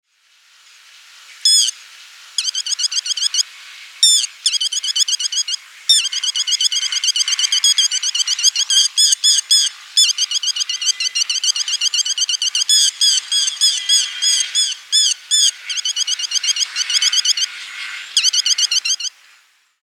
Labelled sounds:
Yellow-wattled Lapwing (Vanellus malabaricus)
- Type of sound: call
- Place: Kovalam, near Madras, India
- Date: 2002-12-07